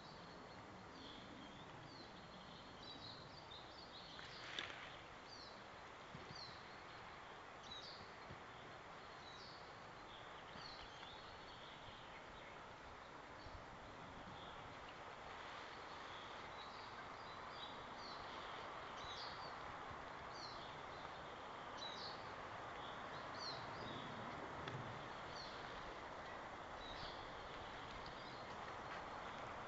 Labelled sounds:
Eurasian Siskin (Spinus spinus)
- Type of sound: call